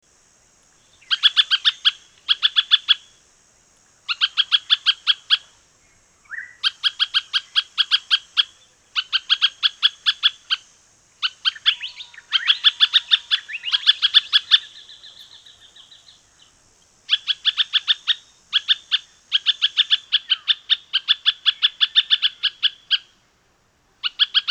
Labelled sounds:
White-plumed Honeyeater (Ptilotula penicillata)
- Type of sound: call
- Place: Eulo Bore, Queensland, Australia
- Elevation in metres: 190
- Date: 2016-01-07 09:50
- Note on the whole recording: various calls from a bird moving high through tall mulga